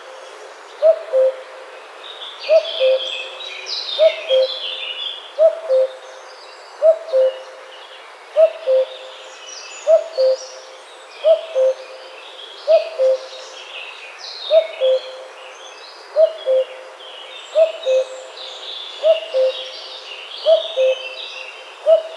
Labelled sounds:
Common Cuckoo (Cuculus canorus)
- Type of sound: song